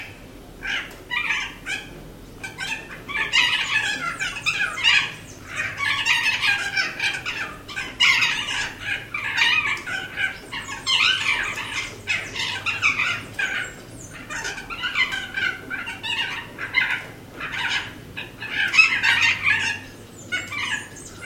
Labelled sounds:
Blue-winged Macaw (Primolius maracana)
- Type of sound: call
- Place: Seropédica, Rio de Janeiro, Brazil
- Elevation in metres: 40
- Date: 2012-09-23 14:30
- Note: Perched probable couple in courtship